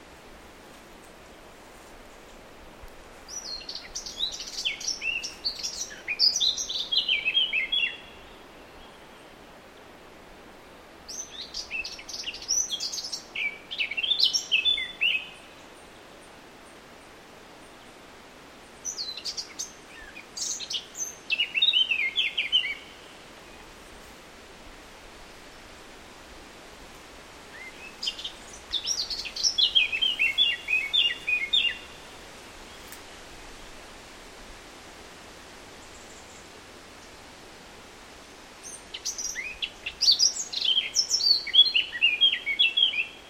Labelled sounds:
Eurasian Blackcap (Sylvia atricapilla)
- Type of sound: song